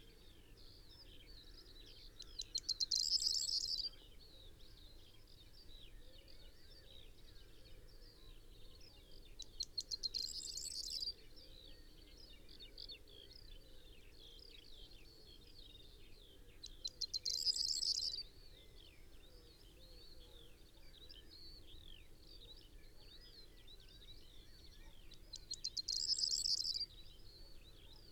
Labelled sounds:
Corn Bunting (Emberiza calandra)
- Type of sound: song